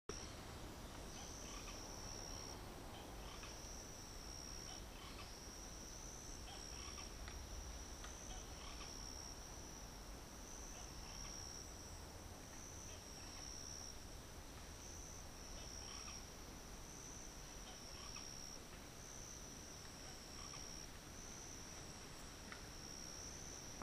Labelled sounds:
Black-bellied Cuckoo (Piaya melanogaster)
- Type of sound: call?
- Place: Passoura, Kourou, French Guiana
- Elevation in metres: 70
- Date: 2020-07-04 08:30